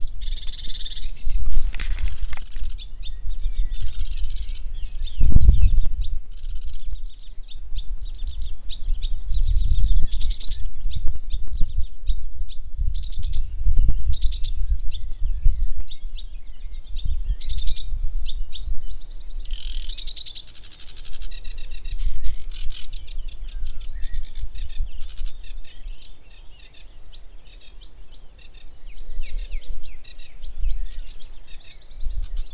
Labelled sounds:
Sedge Warbler (Acrocephalus schoenobaenus)
- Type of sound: song
- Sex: male
- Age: adult
- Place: Ireland, Galway, County Galway
- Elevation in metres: 40
- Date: 2020-05-24 08:00